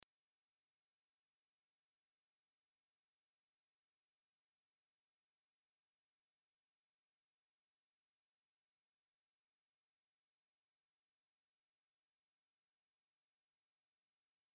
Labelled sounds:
Pectoral Sparrow (Arremon taciturnus)
- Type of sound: song
- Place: Bosque Camino Chagra II / Comunidad Guacamayo - Araracuara / Solano, Caqueta, Colombia
- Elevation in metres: 130
- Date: 2022-02-19 06:30